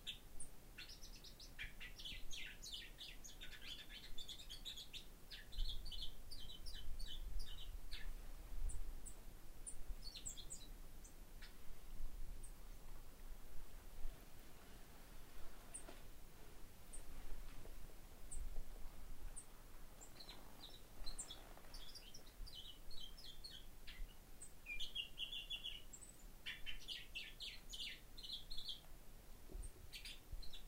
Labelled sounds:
Patagonian Yellow Finch (Sicalis lebruni)
- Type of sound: song